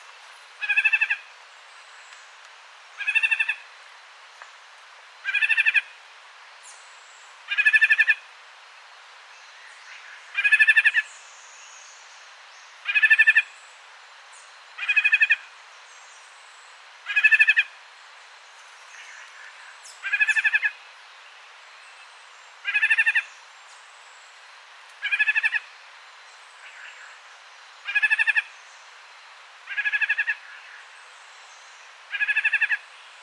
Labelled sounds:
Santa Marta Foliage-gleaner (Clibanornis rufipectus)
- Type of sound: call
- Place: Below RNA El Dorado, Sierra de Santa Marta, Magdalena, Colombia
- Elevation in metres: 1800
- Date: 2016-12-12 06:30